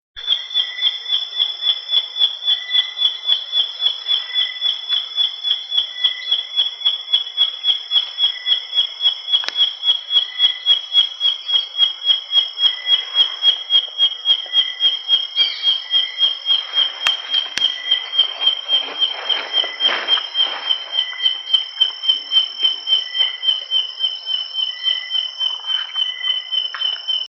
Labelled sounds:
Olive-green Camaroptera (Camaroptera chloronota)
- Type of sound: call
- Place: Buhoma2, Bwindi Impenetrable Forest, Uganda
- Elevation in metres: 1520
- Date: 2010-06-15 10:30